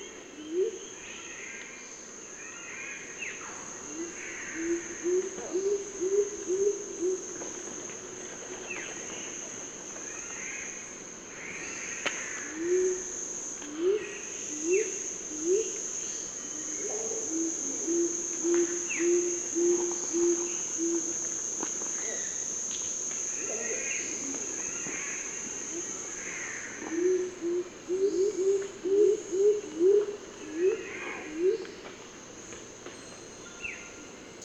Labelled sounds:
Superb Fruit Dove (Ptilinopus superbus)
- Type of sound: song